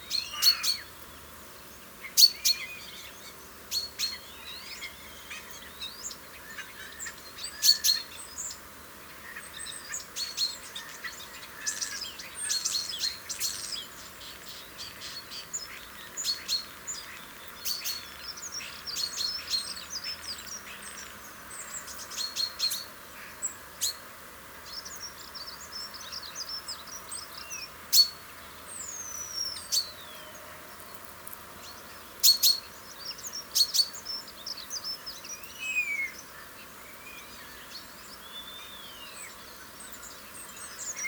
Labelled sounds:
Common Chaffinch (Fringilla coelebs)